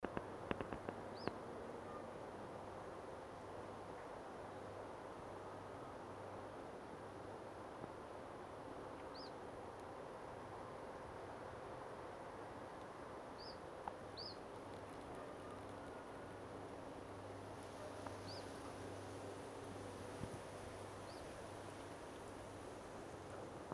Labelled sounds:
Common Chiffchaff (Phylloscopus collybita)
- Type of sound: call
- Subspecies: tristis
- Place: Loon-Plage, Nord, Hauts-de-France, France
- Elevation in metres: 10
- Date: 2020-11-07 10:47